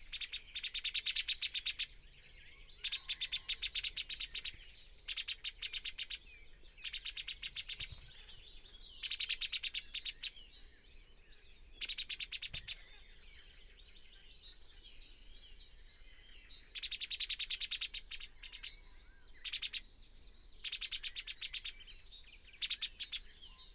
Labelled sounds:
Common Blackbird (Turdus merula)